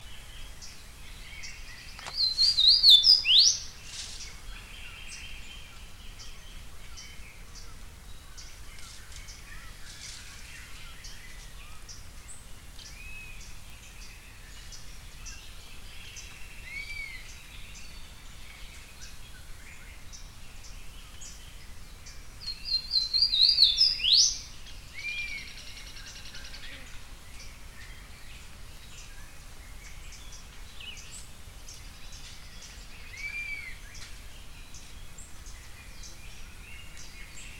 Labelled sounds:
Fan-tailed Warbler (Basileuterus lachrymosus)
- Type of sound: song
- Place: Cerro de San Juan, Nayarit, Mexico
- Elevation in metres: 1000
- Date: 2002-04-06 10:30
- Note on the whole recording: ID certainty 100%. (Archiv. tape 147 side B track 20 seq. A)